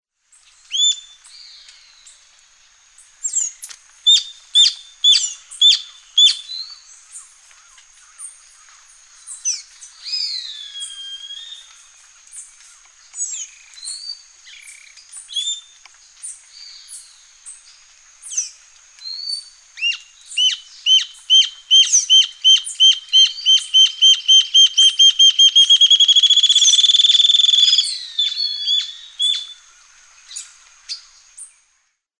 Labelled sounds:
Rufous-tailed Jacamar (Galbula ruficauda)
- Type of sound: song
- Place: Caño Colorado, Monagas, Venezuela
- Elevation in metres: 0
- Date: 1994-03-31
- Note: ID certainty 100%. (Archiv. tape 8 side B track 19 seq. A)